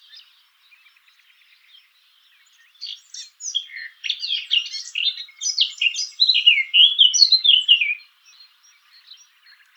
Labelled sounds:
Eurasian Blackcap (Sylvia atricapilla)
- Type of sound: song
- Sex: male
- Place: Magliano in Toscana, Provincia di Grosseto, Toscana, Italy
- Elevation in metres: 200
- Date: 2012-04-28 07:00